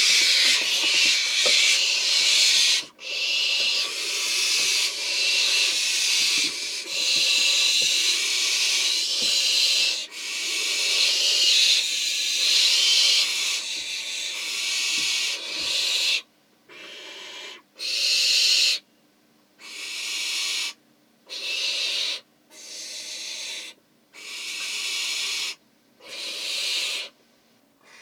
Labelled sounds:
Western Barn Owl (Tyto alba)
- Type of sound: begging call